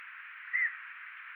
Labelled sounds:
Little Bittern (Ixobrychus minutus)
- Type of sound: flight call
- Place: tuin Guus, Laplacestraat Amsterdam, Netherlands
- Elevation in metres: -5
- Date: 2018-08-28 02:05
- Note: migrating. recorded in urban garden surrounded by houses (reflecting sound). high and low pass filtered. normalized. ID confirmed by Lukas Pelikan, amongst others